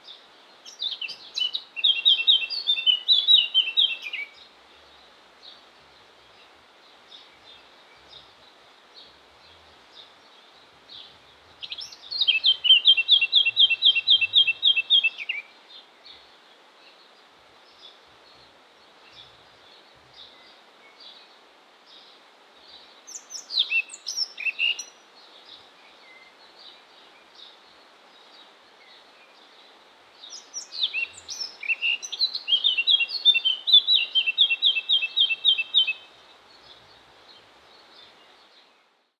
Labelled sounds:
Eurasian Blackcap (Sylvia atricapilla)